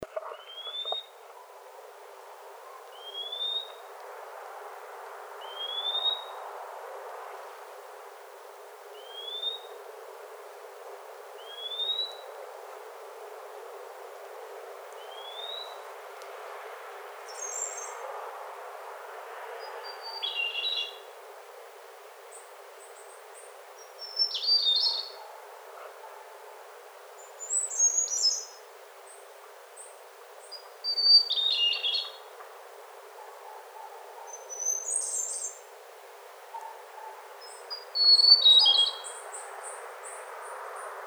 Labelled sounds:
Black-billed Nightingale-Thrush (Catharus gracilirostris)
- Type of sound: call, song
- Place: Parque Nacional Los Quetzales, Copey District, Dota, San José, Costa Rica
- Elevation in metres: 3000
- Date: 2019-07-31 15:30